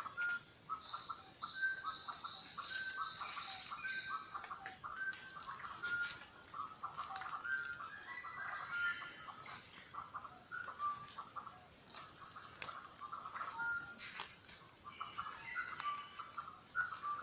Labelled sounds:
Song Wren (Cyphorhinus phaeocephalus)